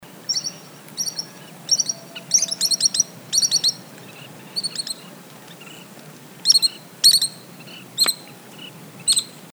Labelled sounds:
Pied Kingfisher (Ceryle rudis)
- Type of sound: flight call
- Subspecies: leucomelanurus
- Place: Chhrieave, nr Siem Reap, Cambodia
- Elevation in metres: 10
- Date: 2013-03-13 10:30